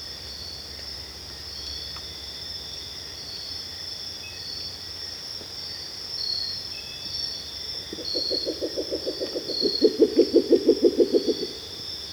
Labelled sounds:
Spectacled Owl (Pulsatrix perspicillata)